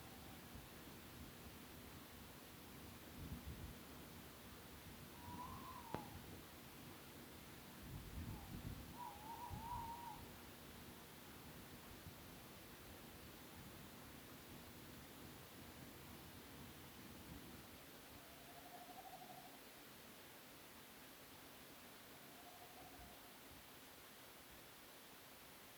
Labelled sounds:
Tawny Owl (Strix aluco)
- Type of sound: call, song
- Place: Ulvshale Sommerhusområde (Bøndernes Vej - Husmændenes Vej), Møn, Denmark
- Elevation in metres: 2
- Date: 2022-11-26 18:13
- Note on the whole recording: The "bubbling" call. First hooting, then a series of the "bubbling" call. One individual (or two) that appears on recording XC766857 A single "foot step cracking" cut out, High-Pass filter (500 Hz) and volume increase (3 dB) and volume increase using Audacity